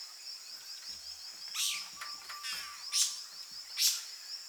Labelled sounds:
Blue-billed Malimbe (Malimbus nitens)
- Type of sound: call, song
- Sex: male
- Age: adult
- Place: Lobeke National Park, Petite savanna, Cameroon
- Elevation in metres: 420
- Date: 2019-03-13 09:30
- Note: Same male as XC530212, but just some minutes later